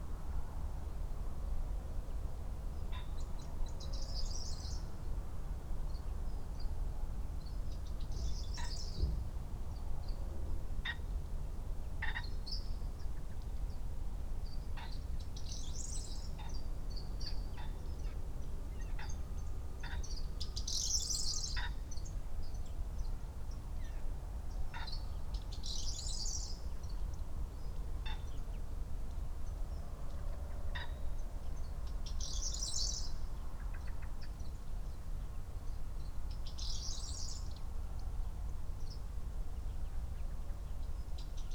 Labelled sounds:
Corn Bunting (Emberiza calandra)
- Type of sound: call, song
- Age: adult
- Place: Ryedale District, (near West Lutton), North Yorkshire, England, United Kingdom
- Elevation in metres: 90
- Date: 2019-12-01 08:35
- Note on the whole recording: Corn bunting song ... call ... not filtered ... SASS ... background noise ... taken from extended recording